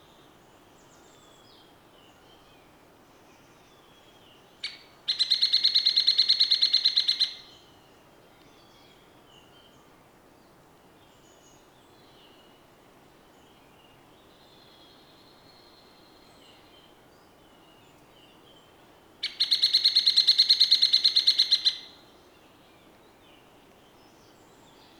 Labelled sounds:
Crimson-breasted Woodpecker (Dryobates cathpharius)
- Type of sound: call